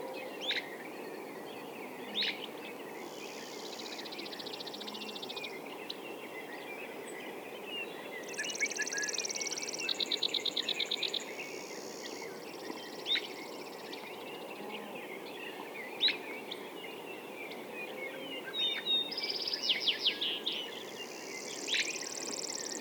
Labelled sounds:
Vesper Sparrow (Pooecetes gramineus)
- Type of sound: song